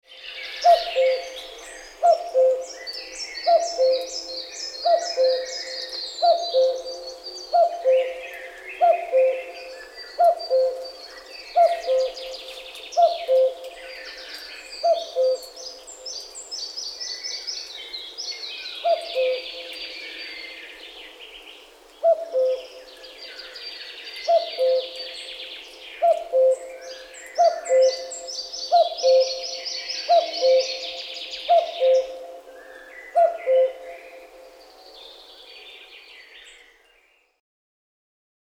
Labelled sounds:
Common Cuckoo (Cuculus canorus)
- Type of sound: song
- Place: Gmina Dzierzgowo (near Szumsk), mławski, mazowieckie, Poland
- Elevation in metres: 170
- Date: 2018-05-12 08:00